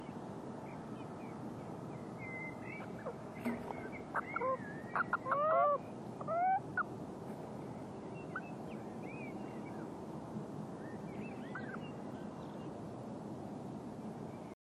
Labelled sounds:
Little Owl (Athene noctua)
- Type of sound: call, duet, song
- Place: Úherce, Plzeň-sever, Plzeňský kraj, Czech Republic
- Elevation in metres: 340
- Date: 2022-03-19 05:30